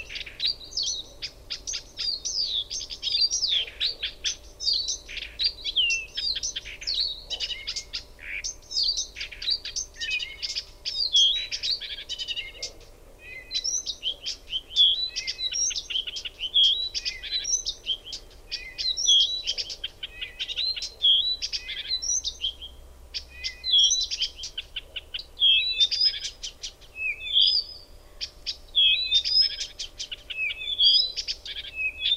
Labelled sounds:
Blyth's Reed Warbler (Acrocephalus dumetorum)